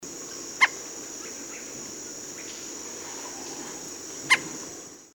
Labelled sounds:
Pompadour Cotinga (Xipholena punicea)
- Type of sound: call
- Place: Manaus. INPA tower on ZF-2, Brazil
- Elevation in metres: 110
- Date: 2004-08-02 09:28
- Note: Terra firme forest - female-plumaged bird